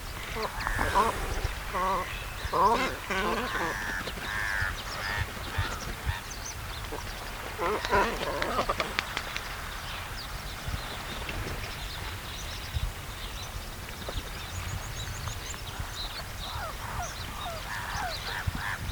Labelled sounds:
Great Cormorant (Phalacrocorax carbo)
- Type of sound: call
- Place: Gedser Odde, Gedser Point, most southern point of Scandinavia, Denmark
- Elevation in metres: 0
- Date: 2014-09-29 08:03
- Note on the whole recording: Resting on the sea close to shore - some also on a nearby concrete platform (post war). Towards end, one of them takes off from the rest at sea